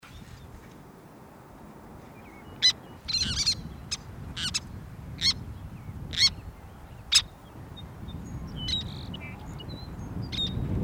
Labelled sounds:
Least Tern (Sternula antillarum)
- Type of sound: alarm call, call
- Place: Jones Beach State Park, Long Island, New York, United States
- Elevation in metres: 0
- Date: 2014-08-07 15:30